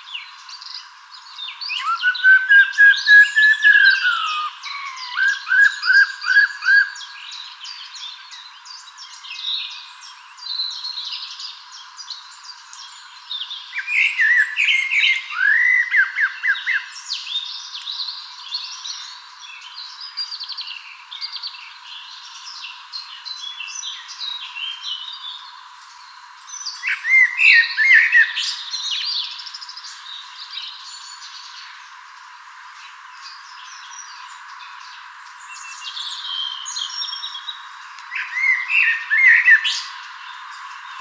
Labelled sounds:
Common Blackbird (Turdus merula)
- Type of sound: song